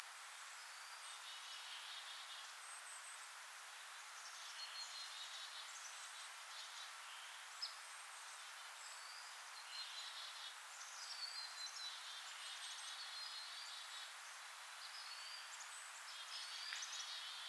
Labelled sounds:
Black Phoebe (Sayornis nigricans)
- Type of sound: call
- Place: Smith Bybee Wetlands, North Portland, Multnomah County, Oregon, United States
- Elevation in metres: 0
- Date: 2020-11-11 15:34